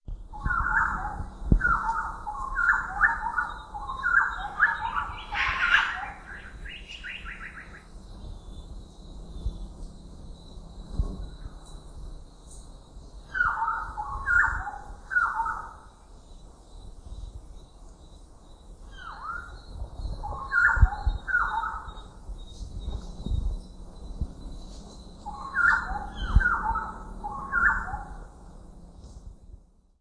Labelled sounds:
Large Scimitar Babbler (Erythrogenys hypoleucos)
- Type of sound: song
- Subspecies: hainana
- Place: Jianfengling, Hainan, China
- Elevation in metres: 1000
- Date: 2014-01-05 17:30